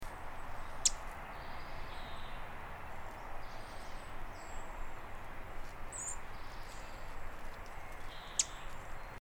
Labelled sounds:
Pacific Wren (Troglodytes pacificus)
- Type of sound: call
- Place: Swan Lake, Victoria, Vancouver Island, BC, Canada
- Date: 2013-02-17 08:04